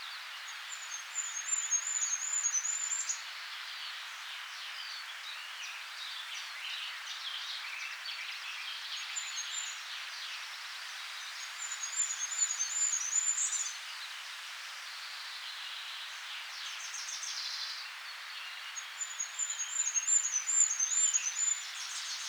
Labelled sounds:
Goldcrest (Regulus regulus)
- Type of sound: song